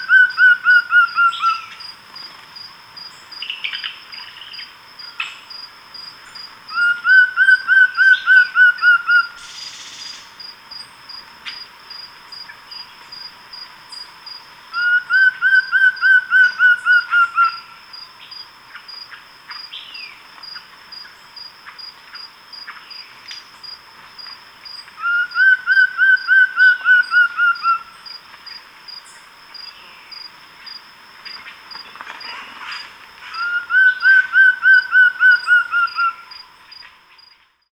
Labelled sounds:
Plumbeous Antvireo (Dysithamnus plumbeus)
- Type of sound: song